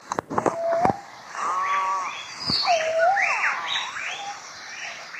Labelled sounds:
Flores Green Pigeon (Treron floris)
- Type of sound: song
- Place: Mt Koya Koya, Lipa, Tanglapui Timur, Alor, Indonesia
- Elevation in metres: 800
- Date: 2002-05-12 09:00
- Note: ?First song of this species